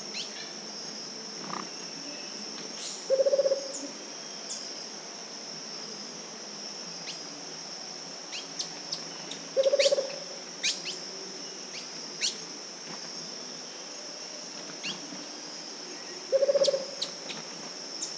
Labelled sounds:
Rufous-capped Motmot (Baryphthengus ruficapillus)